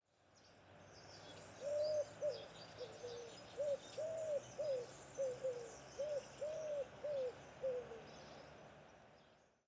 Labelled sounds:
Common Wood Pigeon (Columba palumbus)
- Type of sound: song
- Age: adult
- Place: El Tarragonès (near Vila-seca), Tarragona, Catalunya, Spain
- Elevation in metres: 30
- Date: 2024-03-13 10:02